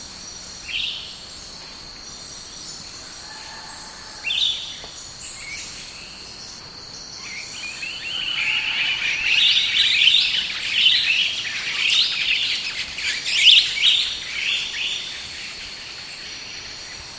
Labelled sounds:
Grosbeak Starling (Scissirostrum dubium)
- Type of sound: call, flight call
- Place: Indonesia-
- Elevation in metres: 160
- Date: 2013-09-22 10:00